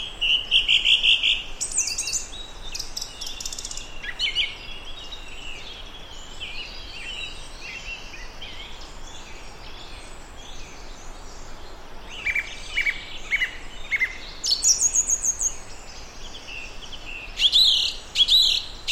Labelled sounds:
Song Thrush (Turdus philomelos)
- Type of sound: song